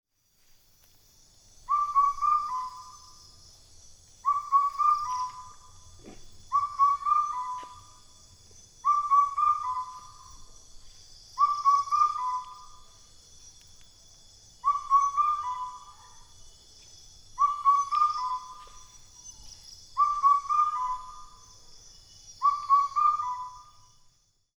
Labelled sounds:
Indian Cuckoo (Cuculus micropterus)
- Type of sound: song
- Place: Chunarughat Upazila, Habiganj, Sylhet Division, Bangladesh
- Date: 2016-05-29 18:30